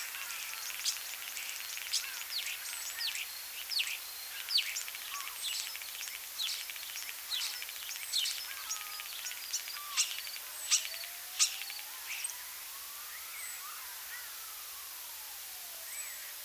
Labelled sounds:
Common Starling (Sturnus vulgaris)